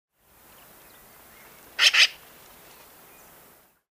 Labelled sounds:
Yellow-billed Magpie (Pica nuttalli)
- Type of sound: call
- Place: Panoche Rd, (near Paicines), San Benito County, California, United States
- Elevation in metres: 280
- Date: 2017-01-25 09:33